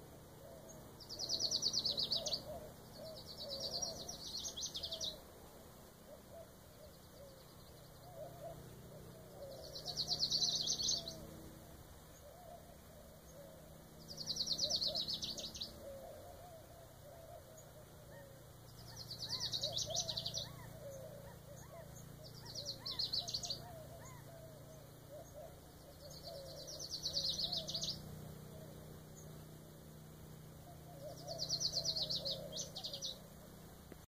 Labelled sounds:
Lucy's Warbler (Leiothlypis luciae)
- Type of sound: song